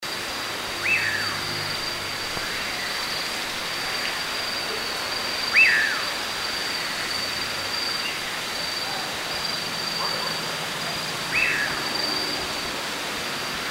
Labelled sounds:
Pauraque (Nyctidromus albicollis)
- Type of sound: song
- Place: Hotel Bougainvillea, San Jose, Costa Rica
- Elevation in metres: 1200
- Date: 2014-01-06 05:30